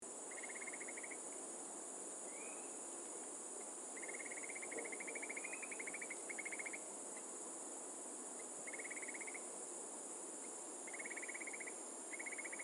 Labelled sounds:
Cream-vented Bulbul (Pycnonotus simplex)
- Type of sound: call, song
- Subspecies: simplex
- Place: Central Catchment Nature Reserve, Singapore
- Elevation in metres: 60
- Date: 2017-02-02 18:15
- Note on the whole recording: 2 birds perched in bush at edge of reservoir. one bird gives a continuous soft trill call, the second bird makes two sharp calls at 1:14 and 1:36